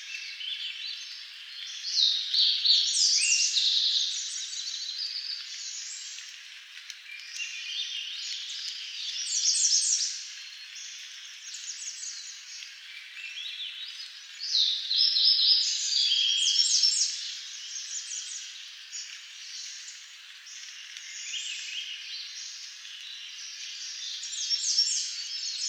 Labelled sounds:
Sooty Fox Sparrow (Passerella unalaschcensis)
- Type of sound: song